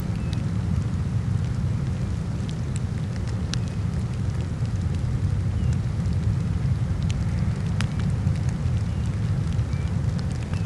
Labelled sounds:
European Golden Plover (Pluvialis apricaria)
- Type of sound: nocturnal flight call
- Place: Tory Island, County Donegal, County Donegal, Ireland
- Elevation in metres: 10
- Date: 2021-10-04 03:30